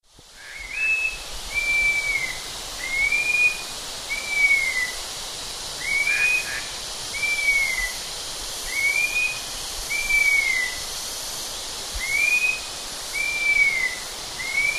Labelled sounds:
Falcated Wren-Babbler (Ptilocichla falcata)
- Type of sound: song
- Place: Puerto Princesa, Palawan, MIMAROPA, Philippines
- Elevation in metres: 10
- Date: 2014-07-26 09:00
- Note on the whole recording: Very shy in dense cover close to trail. Very interested in tape and circled it many times, calling back